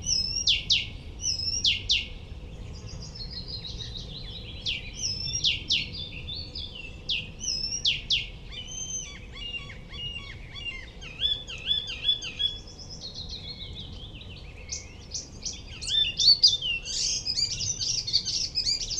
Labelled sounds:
Icterine Warbler (Hippolais icterina)
- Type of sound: song